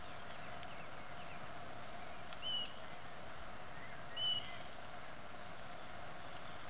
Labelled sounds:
European Golden Plover (Pluvialis apricaria)
- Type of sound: call, flight call
- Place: Tacumshin Lake (East End), County Wexford, Ireland
- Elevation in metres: 0
- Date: 2024-02-23 19:00